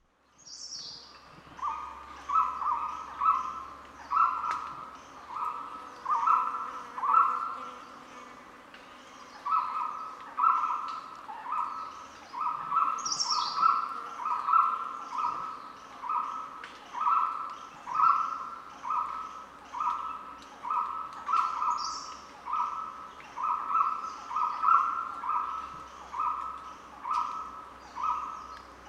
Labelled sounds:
Golden-throated Barbet (Psilopogon franklinii)
- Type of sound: song
- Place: Doi Inthanon National Park, Chiang Mai, Thailand
- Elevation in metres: 1600
- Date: 2014-12-09 09:30